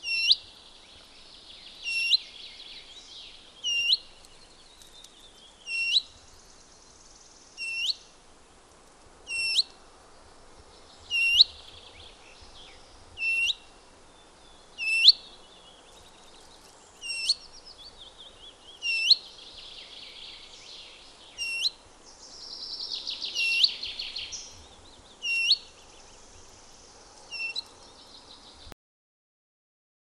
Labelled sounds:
Willow Warbler (Phylloscopus trochilus)
- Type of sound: call